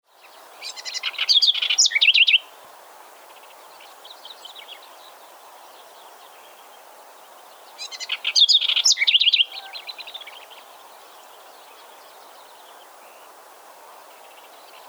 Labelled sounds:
House Wren (Troglodytes aedon)
- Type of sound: song
- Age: adult
- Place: Santa Teresa, La Convención, Cuzco, Peru
- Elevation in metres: 3600
- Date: 2019-10-09 05:12
- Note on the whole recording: Same individual featured in XC575176